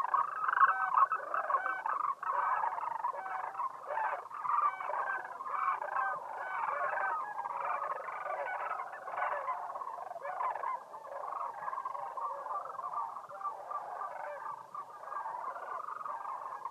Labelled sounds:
Sandhill Crane (Antigone canadensis)
- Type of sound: call